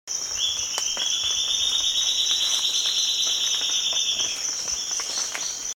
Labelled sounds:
Silvered Antbird (Sclateria naevia)
- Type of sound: song
- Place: Tahuayo Lodge, Loreto, Peru
- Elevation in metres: 370